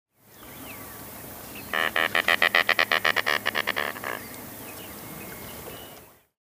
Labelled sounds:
Anhinga (Anhinga anhinga)
- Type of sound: call
- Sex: male
- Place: Viera Wetlands, Florida, United States
- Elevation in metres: 10
- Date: 2018-04-01 12:53